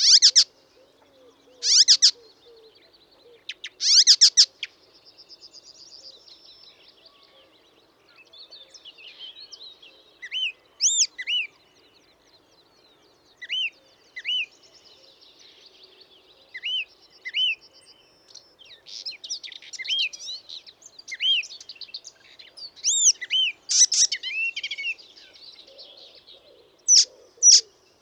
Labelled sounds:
Icterine Warbler (Hippolais icterina)
- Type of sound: song